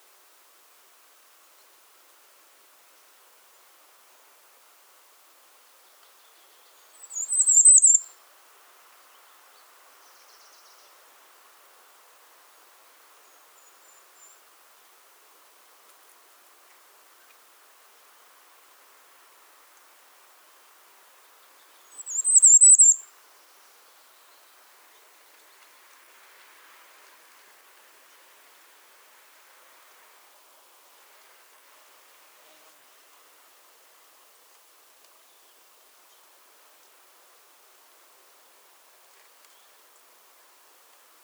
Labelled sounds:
Bay-breasted Warbler (Setophaga castanea)
- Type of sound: song